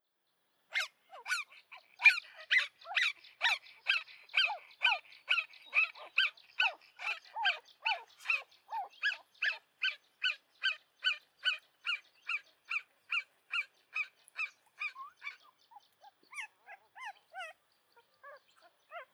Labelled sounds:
White-browed Crake (Poliolimnas cinereus)
- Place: Sung Thong, Vientiane, Vientiane Prefecture, Laos
- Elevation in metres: 170
- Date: 2020-06-07 13:00